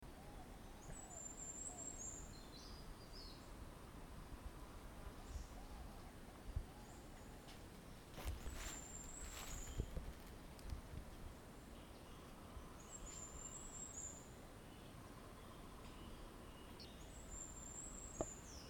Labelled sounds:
Sunda Warbler (Phylloscopus grammiceps)
- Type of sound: song
- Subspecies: grammiceps
- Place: Bedugul, Tabanan, Bali, Indonesia
- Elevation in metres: 1400
- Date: 2015-09-26 09:30
- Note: in dense secondary forest . some intervals shortened